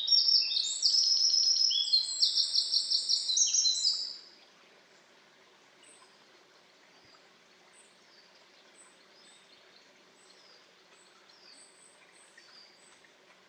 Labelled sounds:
Eurasian Wren (Troglodytes troglodytes)
- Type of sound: song